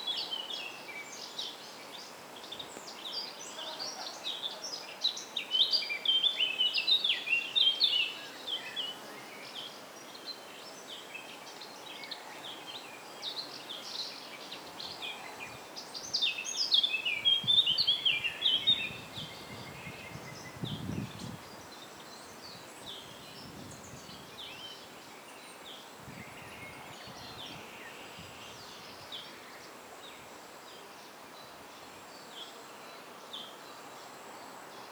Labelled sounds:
Eurasian Blackcap (Sylvia atricapilla)
- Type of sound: song